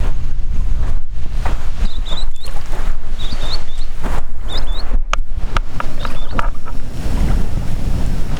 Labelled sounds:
Spotted Sandpiper (Actitis macularius)
- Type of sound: flight call, wave action
- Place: Gladstone, Delta County, Michigan, Saunders Point, United States
- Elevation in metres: 180
- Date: 2021-08-08 08:30